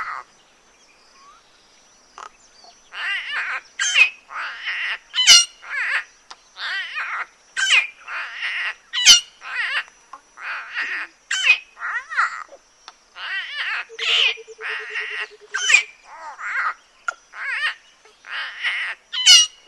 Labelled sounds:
Splendid Starling (Lamprotornis splendidus)
- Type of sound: song